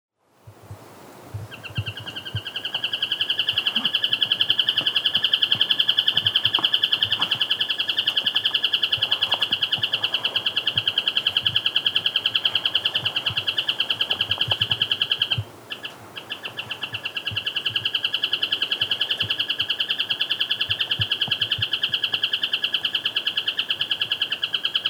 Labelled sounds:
Diademed Tapaculo (Scytalopus schulenbergi)
- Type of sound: song
- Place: Cusco: wet side of Abra Málaga, Peru
- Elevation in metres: 3600
- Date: 2010-07-01 08:10
- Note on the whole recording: At treeline